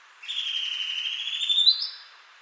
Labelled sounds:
Red-billed Scythebill (Campylorhamphus trochilirostris)
- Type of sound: call
- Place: RNA Hormiguero de Torcoroma, Ocaña, Norte de Santander, Colombia
- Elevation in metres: 1600
- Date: 2016-12-23 08:30